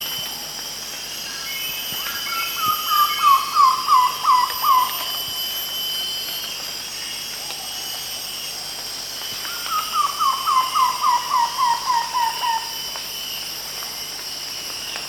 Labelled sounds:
Diard's Trogon (Harpactes diardii)
- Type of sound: song
- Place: Pasoh Forest Reserve, Negeri Sembilan, Malaysia
- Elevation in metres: 90
- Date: 1988-04-13 09:00